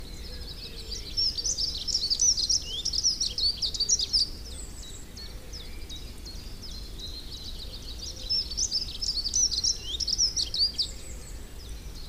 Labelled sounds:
Dunnock (Prunella modularis)
- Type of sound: call
- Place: Poelhuis Boerderijcamping (near Winterswijk Meddo), Winterswijk, Gelderland, Netherlands
- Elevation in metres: 30
- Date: 2022-05-04 06:07